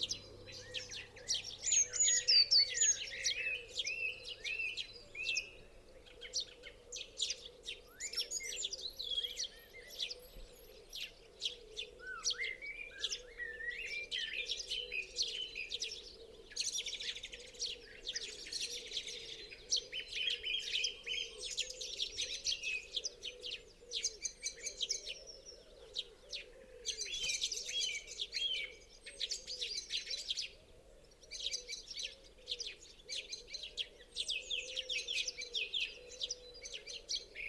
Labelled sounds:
Eurasian Blue Tit (Cyanistes caeruleus)
- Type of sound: song